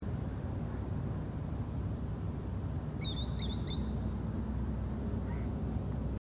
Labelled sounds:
Green Sandpiper (Tringa ochropus)
- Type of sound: call, flight call, nocturnal flight call
- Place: Driel, Ausemsstraat (near Driel), Overbetuwe, Gelderland, Netherlands
- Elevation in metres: 10
- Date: 2021-08-13 00:48